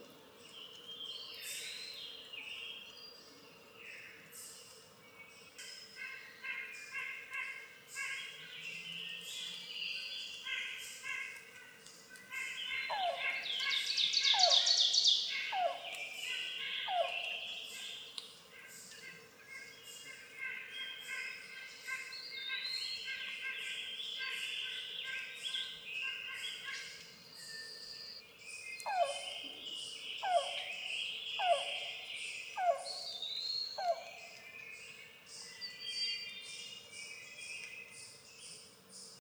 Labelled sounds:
Yellow-billed Cuckoo (Coccyzus americanus)
- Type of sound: song